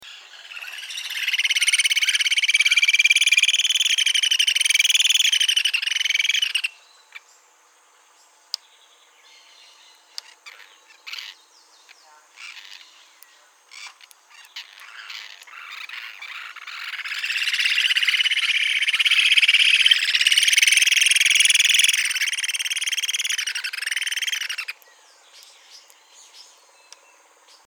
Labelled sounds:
Purus Jacamar (Galbalcyrhynchus purusianus)
- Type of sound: song?
- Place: Peru Yarinacocha, Ucayali, Peru
- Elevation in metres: 250
- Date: 2009-12-07 07:40